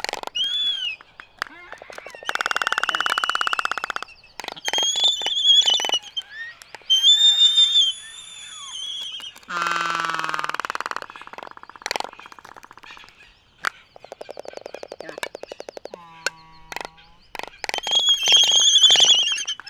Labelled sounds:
Laysan Albatross (Phoebastria immutabilis)